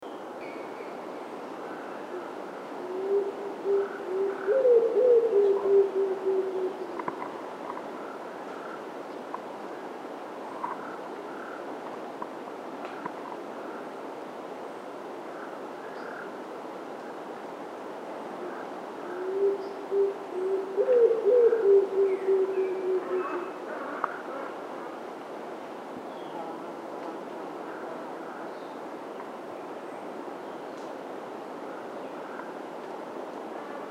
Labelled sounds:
Eastern Bronze-naped Pigeon (Columba delegorguei)
- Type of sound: song
- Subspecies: sharpei
- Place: Uswun Unga Scarp Fores Nat Forest Reserve, above Uluti, Udzungwa Mts., Tanzania
- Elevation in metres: 1550
- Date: 2017-10-03 16:30